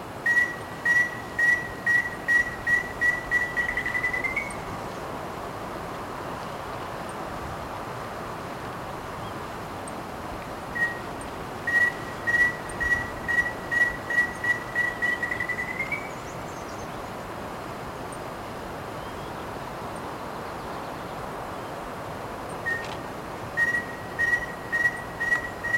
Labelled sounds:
Chestnut-naped Antpitta (Grallaria nuchalis)
- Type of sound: song